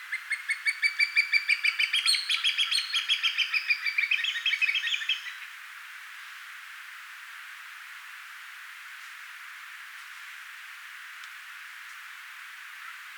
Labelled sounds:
Crowned Hornbill (Lophoceros alboterminatus)
- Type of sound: song